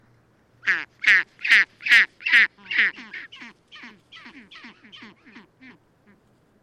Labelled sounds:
Great Skua (Stercorarius skua)
- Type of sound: song
- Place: Hirta, St Kilda, Outer Hebrides, Scotland, United Kingdom
- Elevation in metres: 60
- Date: 2016-05-27 13:30
- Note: pair calling on the ground